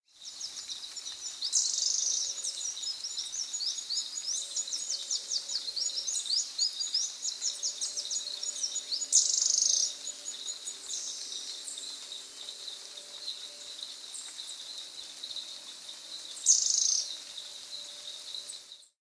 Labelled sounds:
Cinnamon Flycatcher (Pyrrhomyias cinnamomeus)
- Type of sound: song
- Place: Abra Patricia road, San Martín, Peru
- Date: 2007-12-28 06:30
- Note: ID certainty 100%. (Archiv. tape 523 side A track 4 seq. A)